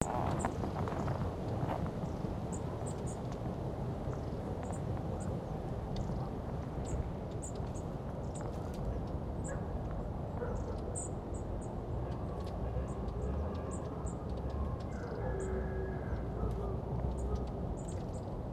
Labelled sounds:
Long-tailed Tit (Aegithalos caudatus)
- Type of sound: call
- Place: Mykolaiv, Mykolaivs'kyi district, L'vivs'ka oblast, Ukraine
- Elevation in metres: 280
- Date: 2022-12-14 16:00